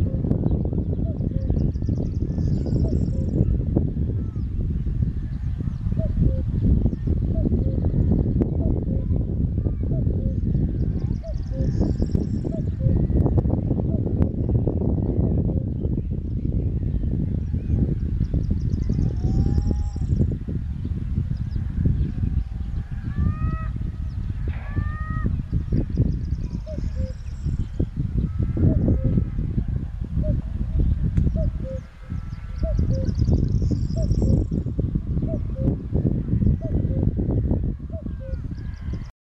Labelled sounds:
Common Cuckoo (Cuculus canorus)
- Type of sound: song